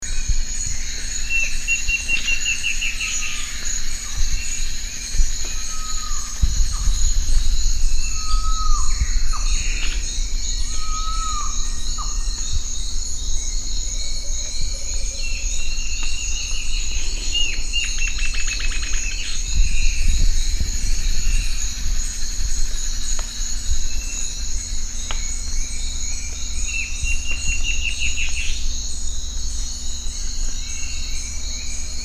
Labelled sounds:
Rondonia Warbling Antbird (Hypocnemis ochrogyna)
- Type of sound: song
- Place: Fazenda Santa Rita, Juruena, Mato Grosso, Brazil
- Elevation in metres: 260
- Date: 2012-01-21 07:52